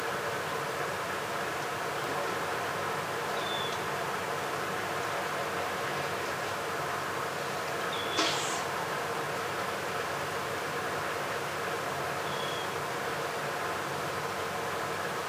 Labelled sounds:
Dunlin (Calidris alpina)
- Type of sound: nocturnal flight call
- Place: Montpellier, Hérault, Occitanie, France
- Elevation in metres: 40
- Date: 2022-10-07 05:40